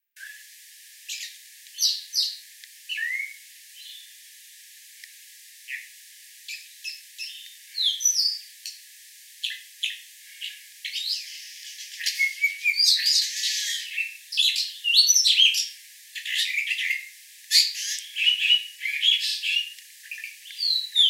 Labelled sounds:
Mocking Cliff Chat (Thamnolaea cinnamomeiventris)
- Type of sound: song
- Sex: male
- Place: WESSA Nature Reserve Howick, Indlovu DC, KwaZulu-Natal, South Africa
- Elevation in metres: 950
- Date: 2014-08-04 10:53
- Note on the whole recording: Came across the male calling and dancing with its tail raising and lowering, assuming a courtship dance. It sounds like another mocking hill chat calling just out of site, but unable to confirm - and assume it was most likely a rival male. The bird was on to of a rock below a steep rockery ledge with quite thick bush around. High pass filtering used to remove low freq sounds. Track amplified 2x